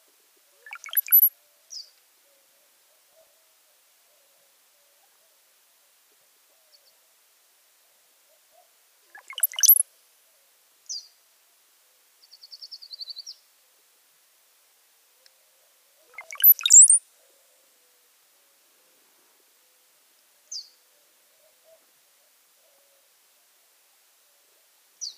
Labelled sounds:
Brown-headed Cowbird (Molothrus ater)
- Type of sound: song